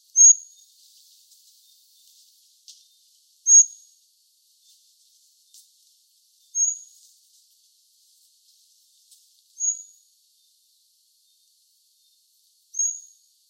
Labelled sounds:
Apo Sunbird (Aethopyga boltoni)
- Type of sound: call
- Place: Mount Kitanglad Range Natural Park (near Malaybalay City), Bukidnon, Northern Mindanao, Philippines
- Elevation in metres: 1900
- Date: 2016-03-25 07:00